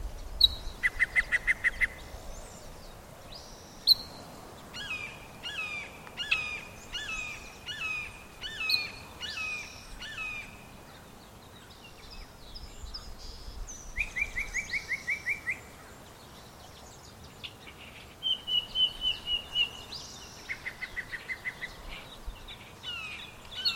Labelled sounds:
Yellow-breasted Chat (Icteria virens)
- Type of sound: song